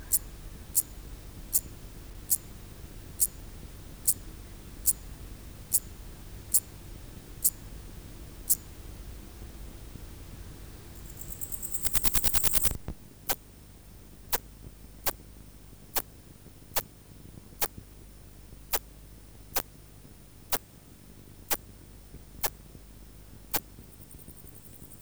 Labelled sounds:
Lefkas Marbled Bush-cricket (Eupholidoptera leucasi)
- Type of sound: calling song
- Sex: male
- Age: adult
- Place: Lefkada, above Lefkas, Greece
- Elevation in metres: 50
- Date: 1986-07-17
- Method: studio recording
- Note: Filename: eule8604_125.wav; light: position-detection lamp; tape no.: R86-4; aufgenommen in Droso-Glaeschen; noch nicht in Stimmung, Silbenabstaende dann kuerzer